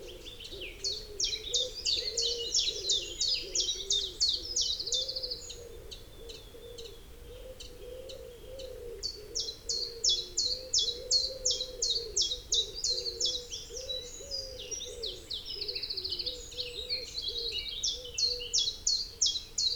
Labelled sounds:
Common Chiffchaff (Phylloscopus collybita)
- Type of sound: song
- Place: Ryedale District (near Helperthorpe), North Yorkshire, England, United Kingdom
- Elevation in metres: 80
- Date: 2016-07-08 05:00
- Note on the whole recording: Chiffchaff song ... not filtered ... binaural dummy head ... background noise